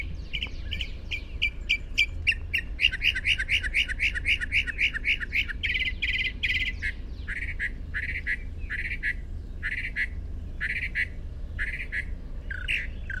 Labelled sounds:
Northern Mockingbird (Mimus polyglottos)
- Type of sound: song
- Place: General Bravo, Nuevo León, Mexico
- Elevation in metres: 260
- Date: 2017-05-14 07:30